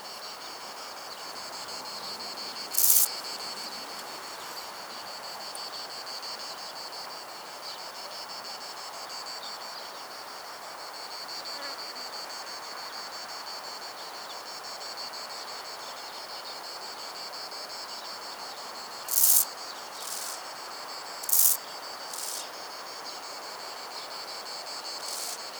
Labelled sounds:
Chorthippus jucundus
- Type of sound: calling song